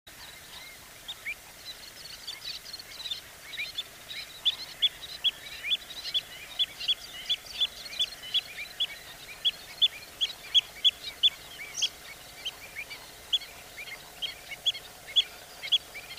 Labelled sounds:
Pied Avocet (Recurvirostra avosetta)
- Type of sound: begging call, call
- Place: salinas de bonanza, sanlúcar de barrameda, cádiz, andalucía, Spain
- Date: 2016-08-07